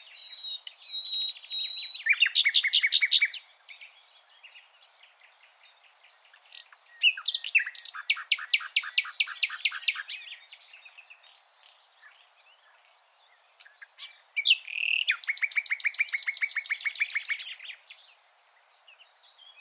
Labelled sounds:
Common Nightingale (Luscinia megarhynchos)
- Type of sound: song